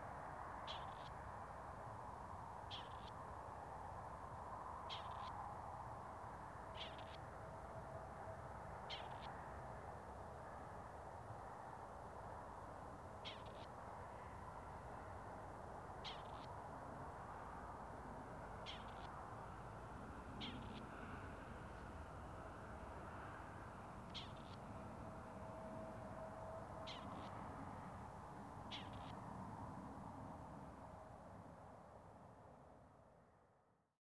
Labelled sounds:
Grey Partridge (Perdix perdix)
- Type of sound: song